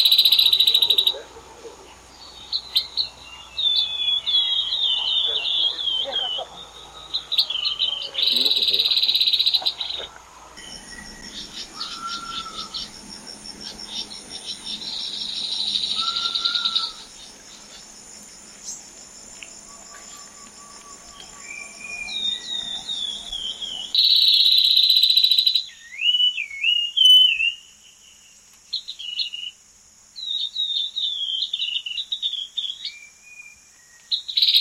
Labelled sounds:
Grey-headed Babbler (Stachyris poliocephala)